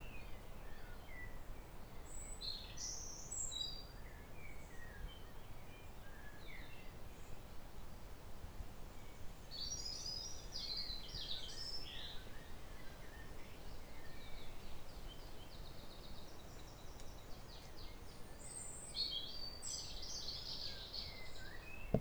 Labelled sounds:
Common Blackbird (Turdus merula)
- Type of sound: song
- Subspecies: azorensis
- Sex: male
- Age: adult
- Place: Barreiro da Faneca, Vila do Porto, Azores, Portugal
- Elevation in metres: 220
- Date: 2023-04-30 14:31